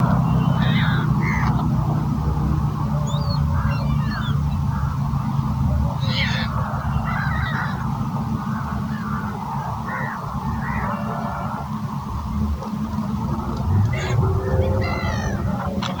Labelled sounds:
Brown-headed Gull (Chroicocephalus brunnicephalus)
- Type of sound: call, song
- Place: Kancheepuram (near Thiruvidanthai), Tamil Nadu, India
- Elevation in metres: 0
- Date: 2022-02-13 08:00